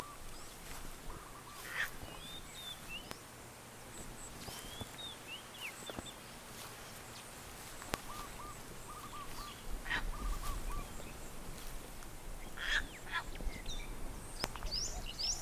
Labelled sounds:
Little Egret (Egretta garzetta)
- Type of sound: call, flight call
- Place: eBird hotspot: Bang Khaem Fish Ponds, Nakhon Pathom, Thailand
- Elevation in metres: 0
- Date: 2020-08-23 12:00
- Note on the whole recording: Recorded with my ZOOM H5 Handy Recorder. High Pass Filter applied with Audacity. Approaching the birds in the nesting trees and they take off. I try again by sneaking up from behind in cover of some trees. I have my ZOOM H5 Handy Recorder recording all the time and we can hear my foot steps while sneaking up on the birds. So many birds and we can hear flight calls and calls